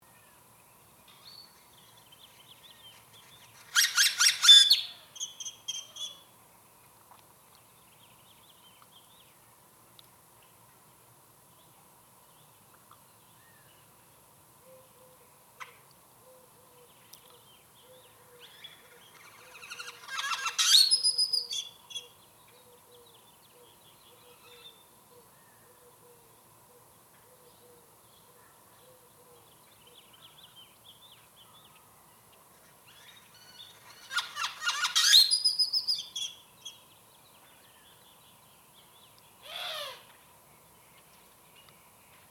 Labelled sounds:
Great-tailed Grackle (Quiscalus mexicanus)
- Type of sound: song
- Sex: male
- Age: adult
- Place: Swift House, Lake Havasu City, Mohave County, Arizona, United States
- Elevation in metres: 240
- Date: 2021-03-17 10:00
- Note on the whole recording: About 20m away on telephone wire in suburban neighborhood